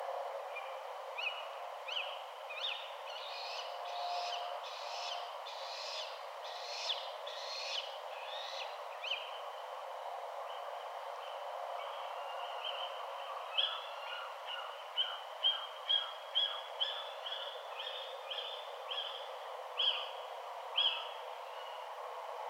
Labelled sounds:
Little Owl (Athene noctua)
- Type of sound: alarm call, call
- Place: Arrondissement de Compiègne (near Candor), Oise, Hauts-de-France, France
- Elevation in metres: 70
- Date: 2022-09-12 03:45
- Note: Nocmig : enregistreur Zoom H5, micros omnidirectionnels (stéréo), high pass filter 500 Hz Habitat : village, openfields, boisements SNR : 29 dB (ISO/ITU)